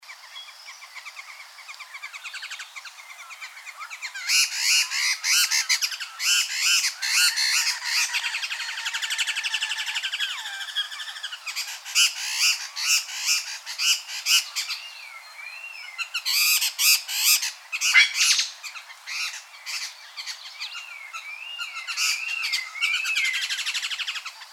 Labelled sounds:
Chinese Babax (Pterorhinus lanceolatus)
- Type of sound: call, song
- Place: Wawu Shan (entrance road), Sichuan, China
- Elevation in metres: 1600
- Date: 2006-05-05 07:00
- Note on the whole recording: A small group responding to playback of XC22920 & XC 22921